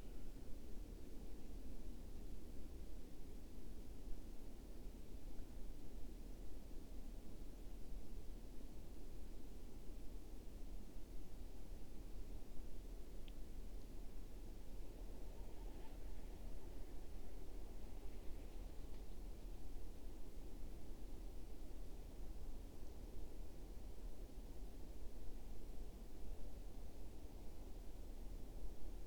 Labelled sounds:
Great Grey Owl (Strix nebulosa)
- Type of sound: song